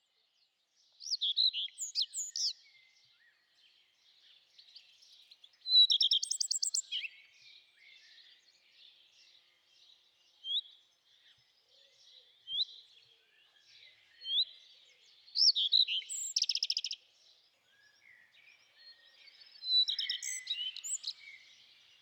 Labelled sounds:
Common Redstart (Phoenicurus phoenicurus)
- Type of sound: call, song
- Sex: male
- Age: adult
- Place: Chassey, Côte-d'Or, Bourgogne-Franche-Comté, France
- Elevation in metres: 320
- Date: 2023-06-08 09:30
- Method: in the hand